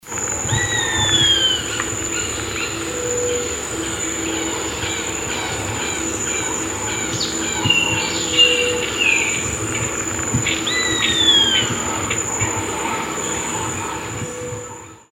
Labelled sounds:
Grey-lined Hawk (Buteo nitidus)
- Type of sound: call
- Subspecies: nitidus
- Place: Los Ríos: 'Río Palenque Science Center', Ecuador
- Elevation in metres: 200
- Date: 1996-12-21 08:15